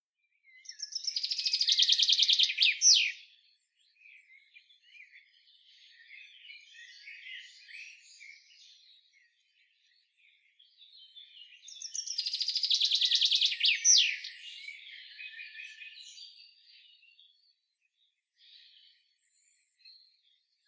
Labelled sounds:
Common Chaffinch (Fringilla coelebs)
- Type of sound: song
- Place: Pivitsheide, Detmold, Nordrhein-Westfalen, Germany
- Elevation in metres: 170
- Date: 2016-05-27 10:08